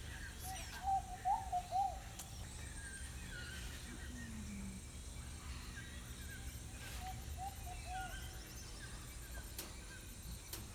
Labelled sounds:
Short-billed Pigeon (Patagioenas nigrirostris)
- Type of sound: call
- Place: Barrigones, Provincia de Puntarenas, Costa Rica
- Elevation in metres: 40
- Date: 2023-04-04 07:30